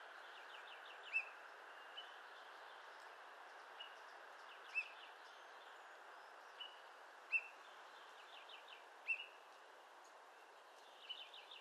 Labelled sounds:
Greater Pewee (Contopus pertinax)